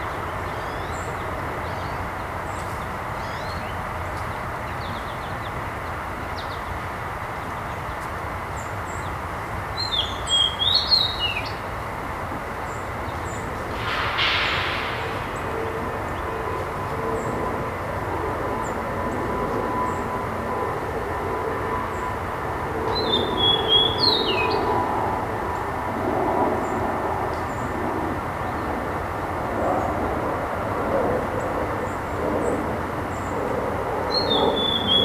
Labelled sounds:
Red Fox Sparrow (Passerella iliaca)
- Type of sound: subsong